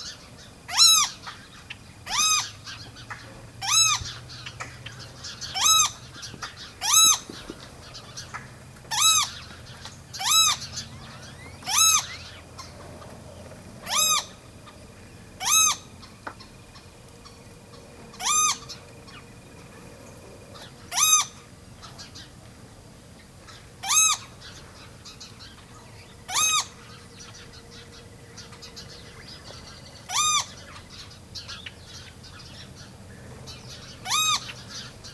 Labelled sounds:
Great Kiskadee (Pitangus sulphuratus)
- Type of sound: call